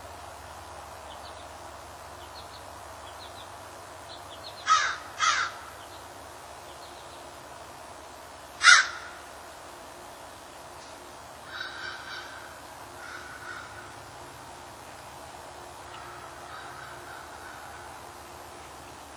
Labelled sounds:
American Crow (Corvus brachyrhynchos)